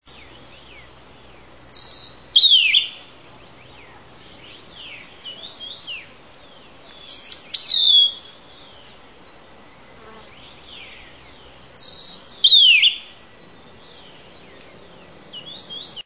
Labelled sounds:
Steere's Liocichla (Liocichla steerii)
- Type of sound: ? song
- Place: Taiwan